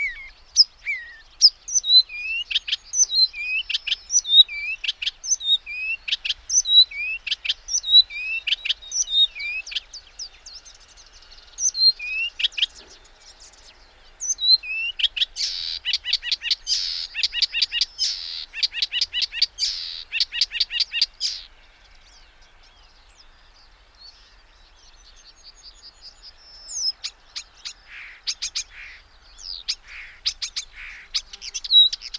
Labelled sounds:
Blyth's Reed Warbler (Acrocephalus dumetorum)
- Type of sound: song